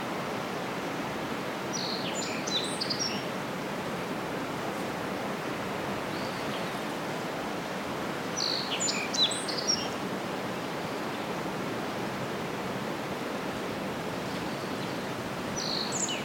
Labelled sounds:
Meadow Bunting (Emberiza cioides)
- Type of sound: song
- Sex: male
- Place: Pyeongchang-gun, Gangwon-do, South Korea
- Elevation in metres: 1000
- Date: 2021-05-21 17:30